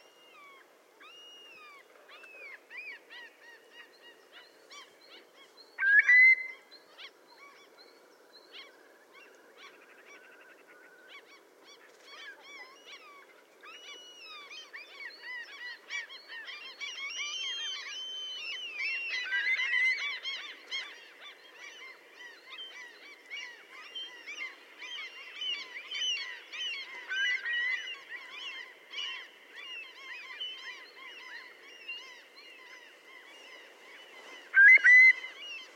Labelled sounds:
Eurasian Curlew (Numenius arquata)
- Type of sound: call